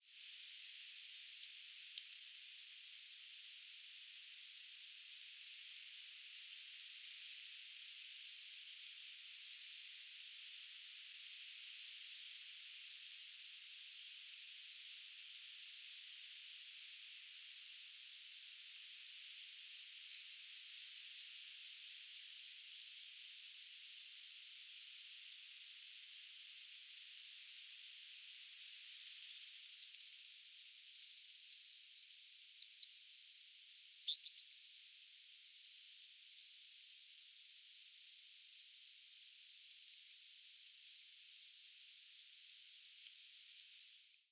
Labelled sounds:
Yellow-bridled Finch (Melanodera xanthogramma)
- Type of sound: begging call, call
- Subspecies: barrosi
- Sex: female
- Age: juvenile
- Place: Estero del Plomo, Cordillera, Región Metropolitana, Chile
- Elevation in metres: 3200
- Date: 2018-02-17 12:00
- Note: I had a good sightins of a female finch with a juvenal with her. The juvenal only sang a call as petition of only one note over the 10Khz